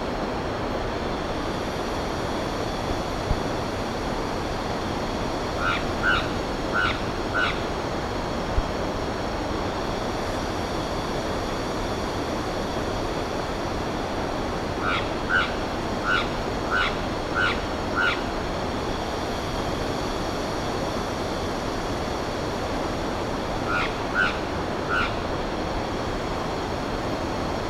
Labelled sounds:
Violet Crow (Corvus violaceus)
- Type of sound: song